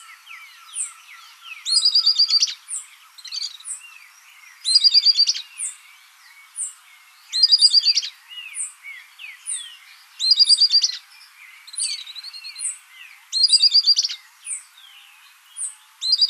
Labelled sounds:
Southern Beardless Tyrannulet (Camptostoma obsoletum)
- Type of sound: song